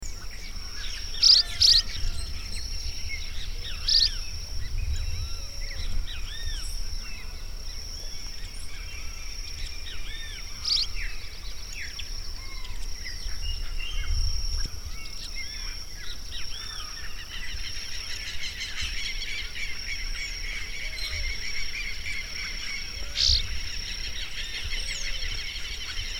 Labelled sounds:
Southern Rough-winged Swallow (Stelgidopteryx ruficollis)
- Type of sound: song
- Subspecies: ruficollis
- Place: Forestal Belga (Cruce Caballero), San Pedro, Misiones, Argentina
- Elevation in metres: 420
- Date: 2019-10-21 10:00
- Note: BLL537-11 "AVES ARGENTINAS/AOP Inventario Fauna"